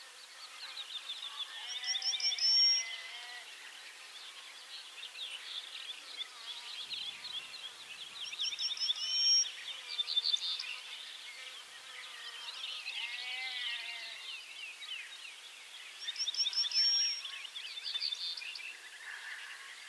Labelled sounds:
Cretzschmar's Bunting (Emberiza caesia)
- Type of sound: song
- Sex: male
- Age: adult
- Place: Lesvos (near Moni Agiou Ioannou Theologou), North Aegean Region, Decentralized Administration of the Aegean, Greece
- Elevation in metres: 500
- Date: 2023-05-03 09:53